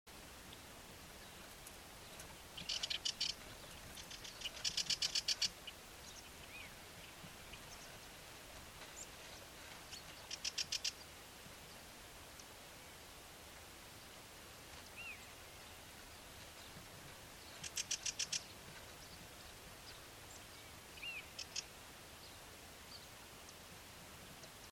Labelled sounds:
Sardinian Warbler (Curruca melanocephala)
- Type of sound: call
- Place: arroyo algarbe, hinojos, huelva, andalucía, Spain
- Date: 2015-11-27